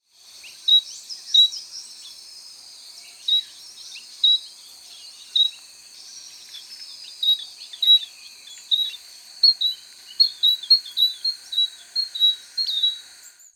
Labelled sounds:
Chestnut-breasted Mannikin (Lonchura castaneothorax)
- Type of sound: call
- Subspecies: castaneothorax
- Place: Julatten, Mareeba Shire, Queensland, Australia
- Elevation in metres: 400
- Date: 2020-01-14 17:00